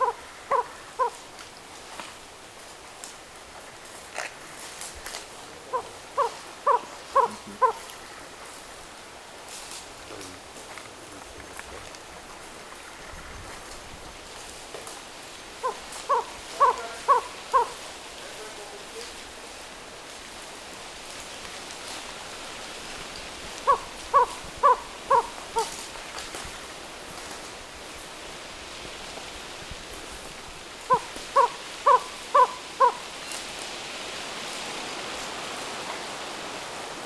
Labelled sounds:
Torotoroka Scops Owl (Otus madagascariensis)
- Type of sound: song